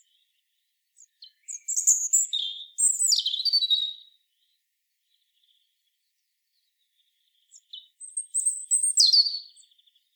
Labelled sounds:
European Robin (Erithacus rubecula)
- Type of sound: song